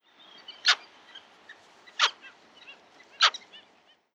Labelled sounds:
Parasitic Jaeger (Stercorarius parasiticus)
- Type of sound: alarm call
- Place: Järnäs udde, Nordmaling Municipality, Västerbottens län, Sweden
- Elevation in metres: 10
- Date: 2021-06-20 08:00